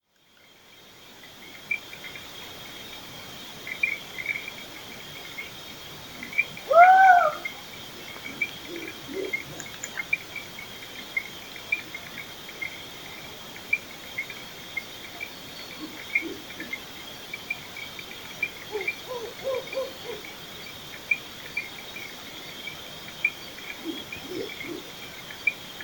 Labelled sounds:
Mottled Owl (Strix virgata)
- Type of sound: call, song
- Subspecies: borelliana
- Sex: female, male
- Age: adult
- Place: Fachinal, departamento Capital, Misiones, Argentina
- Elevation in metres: 170
- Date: 2020-05-29 21:30
- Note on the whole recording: Una pareja vocalizando, estrato medio, borde de selva, selva en galería, rodeada de campos, zona utilizada para ganadería, de fondo Rana de Zarzal (Hypsiboas pulchellus) Hylidae-Amphibia